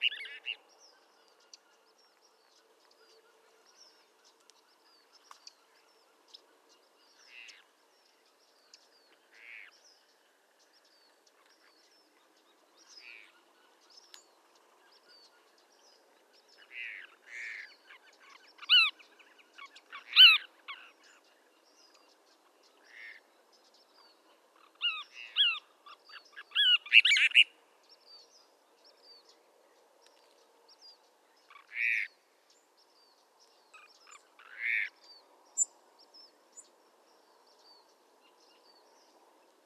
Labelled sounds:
Cassin's Kingbird (Tyrannus vociferans)